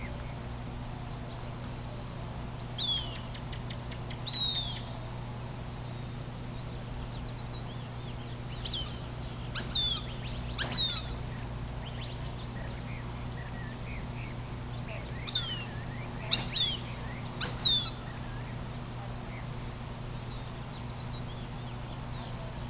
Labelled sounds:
Cooper's Hawk (Accipiter cooperii)
- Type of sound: begging call
- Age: juvenile
- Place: Skyline Belair Estates, Pima County, Arizona, United States
- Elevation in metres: 850
- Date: 2020-07-18 06:00
- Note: Android phone recording normalized in Audacity. The recent fledglings giving begging calls from about eye-level in a mesquite tree. Suburban neighborhood